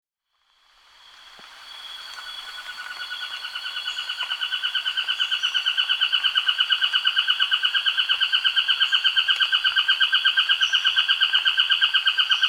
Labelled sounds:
Narino Tapaculo (Scytalopus vicinior)
- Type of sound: song
- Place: RNA Las Tangaras near Carmen del Atrato, Antioquia, Colombia
- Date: 2011-02-08 17:00